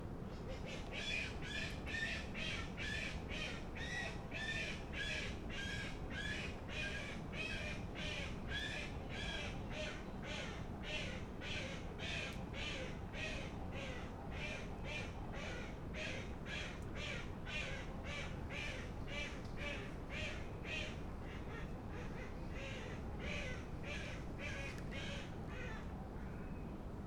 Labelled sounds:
Westland Petrel (Procellaria westlandica)
- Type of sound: call, song
- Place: Barrytown, Buller District, West Coast, New Zealand
- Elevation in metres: 10
- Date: 2015-04-08 19:00